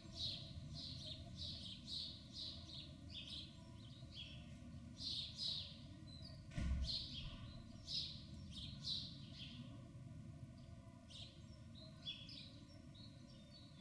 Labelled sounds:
House Sparrow (Passer domesticus)